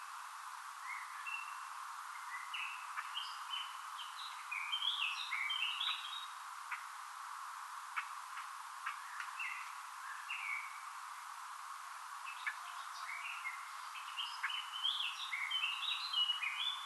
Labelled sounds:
Eurasian Blackcap (Sylvia atricapilla)
- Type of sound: song